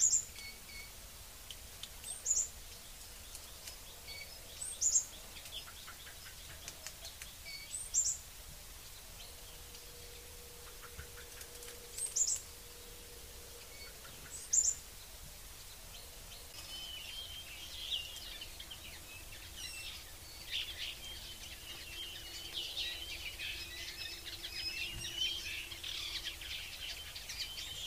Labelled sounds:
Common Linnet (Linaria cannabina)